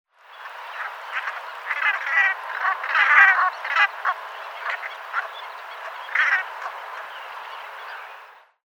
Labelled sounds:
Brant Goose (Branta bernicla)
- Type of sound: flight call
- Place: San Diego River mouth by Robb Field, San Diego, California, United States
- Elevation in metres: 0
- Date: 2013-04-15 11:12
- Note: flock over the river mouth